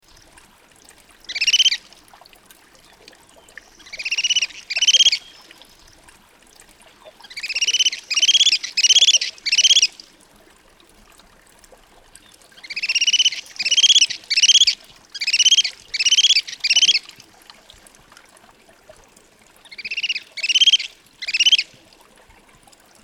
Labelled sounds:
White-chinned Thistletail (Asthenes fuliginosa)
- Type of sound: song
- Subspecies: peruviana
- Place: Abra Barro Negro, Amazonas, Peru
- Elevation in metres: 3600
- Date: 2012-10-29 09:30
- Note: natural vocalization from a bird perched in the middle of a large bush surrounded by wet puna grassland. Lots of noise from a small stream in the background of this cut